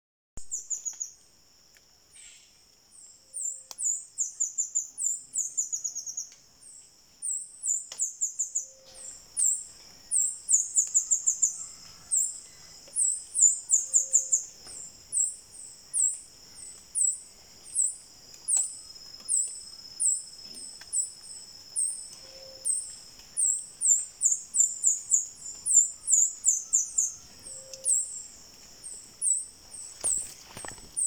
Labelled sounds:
Reddish Hermit (Phaethornis ruber)
- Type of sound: call
- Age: adult
- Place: Picure, Barranco Minas, Guainía, Colombia
- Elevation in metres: 130
- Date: 2021-03-08 09:00